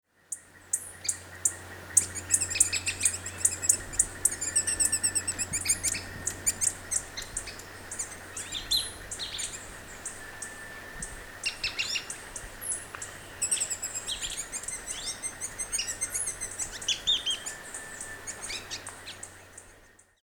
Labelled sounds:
Green-tailed Goldenthroat (Polytmus theresiae)
- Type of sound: call
- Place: Iracoubo, savane Trou Poissons, French Guiana
- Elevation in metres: 5
- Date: 2011-03-24